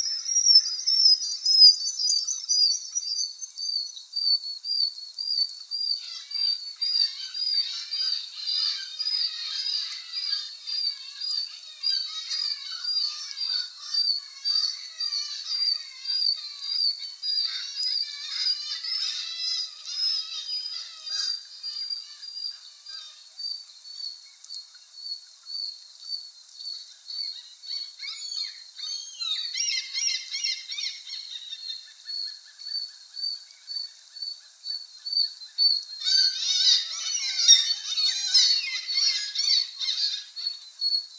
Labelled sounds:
Black Guillemot (Cepphus grylle)